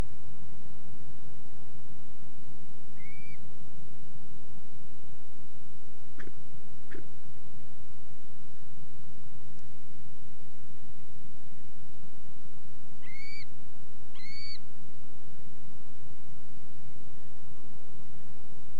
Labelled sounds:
Little Grebe (Tachybaptus ruficollis)
- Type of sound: nocturnal flight call
- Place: Tacumshane, Wexford, County Wexford, Ireland
- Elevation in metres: 0
- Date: 2022-06-15 02:00